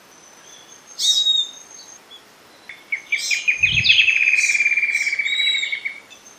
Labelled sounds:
Southern Beardless Tyrannulet (Camptostoma obsoletum)
- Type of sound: call
- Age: adult
- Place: Maceió, Maceió, State of Alagoas, Brazil
- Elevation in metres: 60
- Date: 2022-01-08 7:40